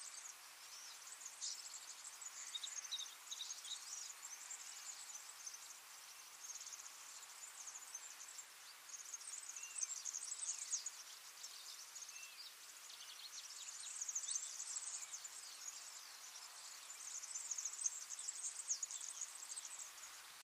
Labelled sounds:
European Serin (Serinus serinus)